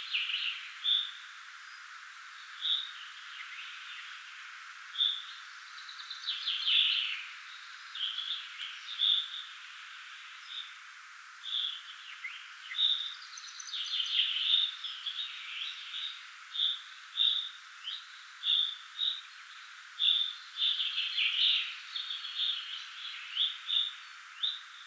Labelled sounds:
Common Chaffinch (Fringilla coelebs)